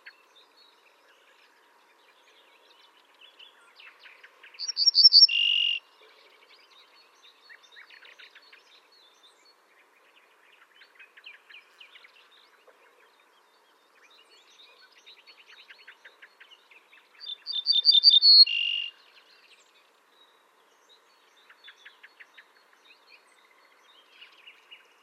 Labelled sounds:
Ortolan Bunting (Emberiza hortulana)
- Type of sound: song